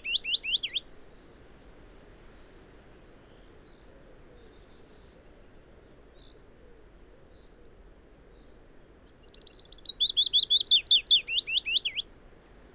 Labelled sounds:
Willow Warbler (Phylloscopus trochilus)
- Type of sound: song